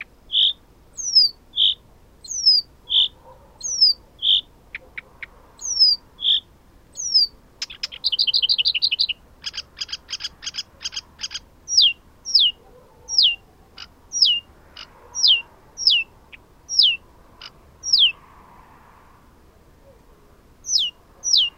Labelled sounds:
Blyth's Reed Warbler (Acrocephalus dumetorum)
- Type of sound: song